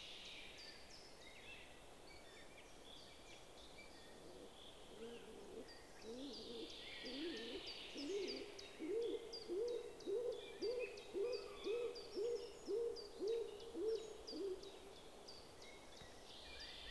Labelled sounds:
Stock Dove (Columba oenas)
- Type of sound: song